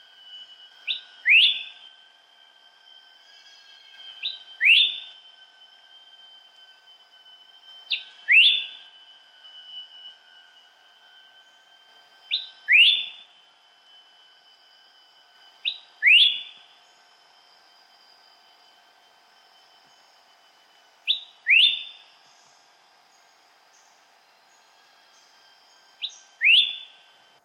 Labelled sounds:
Horsfield's Babbler (Malacocincla sepiaria)
- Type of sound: call